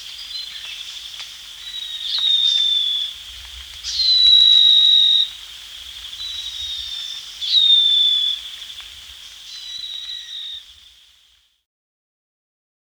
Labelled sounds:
Eyebrowed Wren-Babbler (Napothera epilepidota)
- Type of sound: song